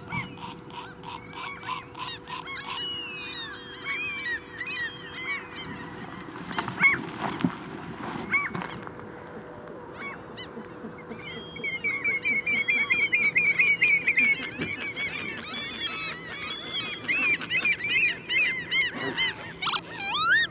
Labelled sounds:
Northern Lapwing (Vanellus vanellus)